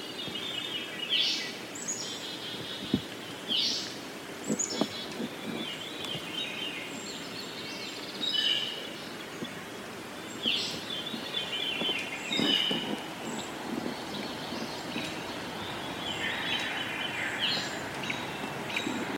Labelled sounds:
Veery (Catharus fuscescens)